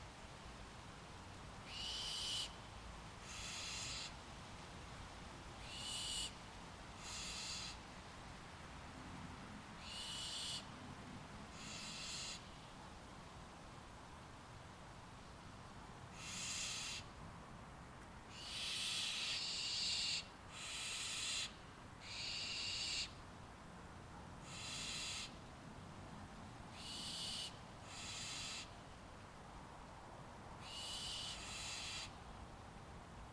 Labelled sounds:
Western Barn Owl (Tyto alba)